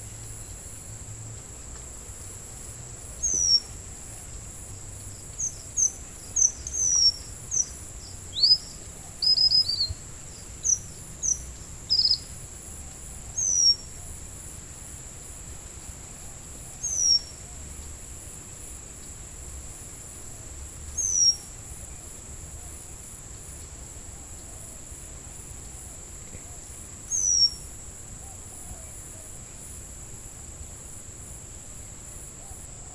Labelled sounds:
Red Avadavat (Amandava amandava)